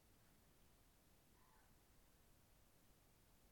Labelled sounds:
Common Moorhen (Gallinula chloropus)
- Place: Cockshutt, Shropshire, England, United Kingdom
- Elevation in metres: 100
- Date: 2022-03-22 23:45